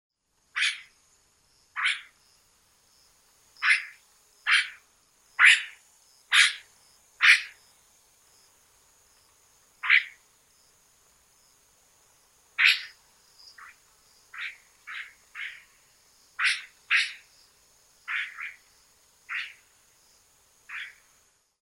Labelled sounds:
Red-rumped Cacique (Cacicus haemorrhous)
- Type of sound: call
- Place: Yacutinga Lodge, Andresito, Misiones, Argentina
- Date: 2003-03-19